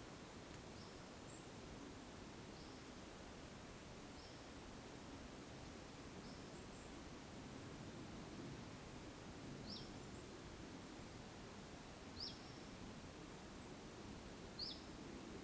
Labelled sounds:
Common Chiffchaff (Phylloscopus collybita)